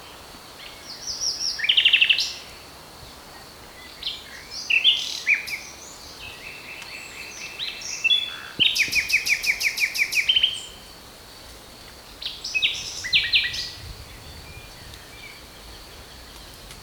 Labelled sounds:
Common Nightingale (Luscinia megarhynchos)
- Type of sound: song
- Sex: male
- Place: Santiago (near Tavira), Tavira, Faro, Portugal
- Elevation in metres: 10
- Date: 2019-04-16 19:17